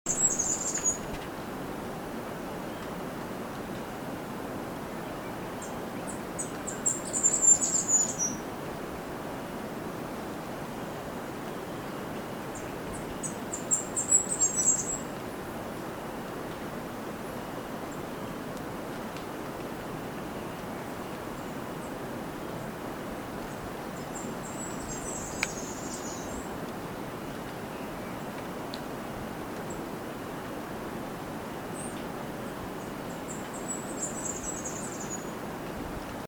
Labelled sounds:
Masked Flowerpiercer (Diglossa cyanea)
- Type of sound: song
- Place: Reserva Natural Mesenia - Paramillo, Colombia
- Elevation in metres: 2400
- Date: 2012-02-15 10:11